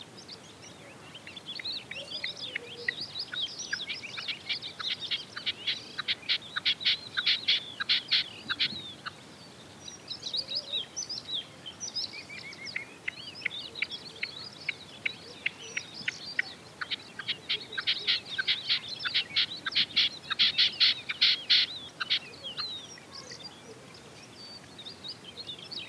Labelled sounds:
Red-legged Partridge (Alectoris rufa)
- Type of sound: song